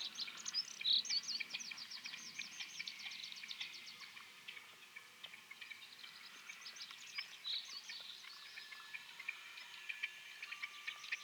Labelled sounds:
Rock Partridge (Alectoris graeca)
- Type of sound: subsong